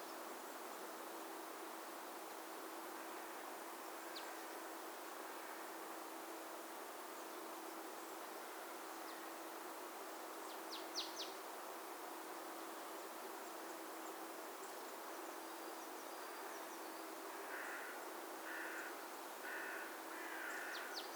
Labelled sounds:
Marsh Tit (Poecile palustris)
- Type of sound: song